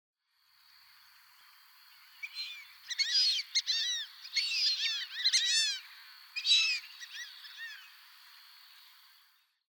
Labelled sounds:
Fulvous Whistling Duck (Dendrocygna bicolor)
- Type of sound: call
- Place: Santa Ana National Wildlife Refuge, Texas, United States
- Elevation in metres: 30
- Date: 2012-04-12 10:21